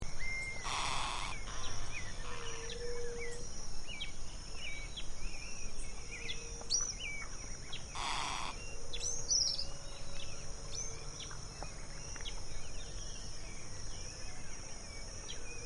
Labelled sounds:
Greater Ani (Crotophaga major)
- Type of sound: call
- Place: Reserva Ecológica de Guapi Açu (REGUA), RJ, Brazil
- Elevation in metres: 30
- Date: 2011-11-15 09:44
- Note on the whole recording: Grating calls. Recorded from footpaths around the large wetlands